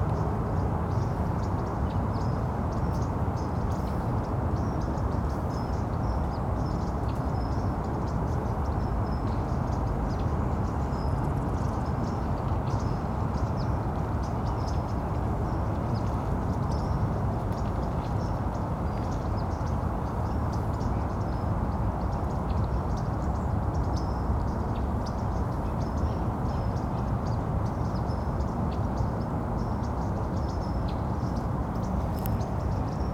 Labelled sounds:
Hepatic Tanager (Piranga hepatica)
- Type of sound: call
- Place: Griffith Park (near Los Angeles), Los Angeles County, California, United States
- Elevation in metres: 160
- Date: 2024-01-05 07:30